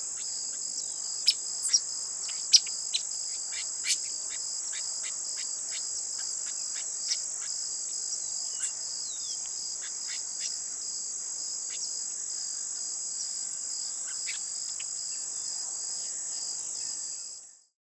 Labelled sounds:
Swamp Sparrow (Melospiza georgiana)
- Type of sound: call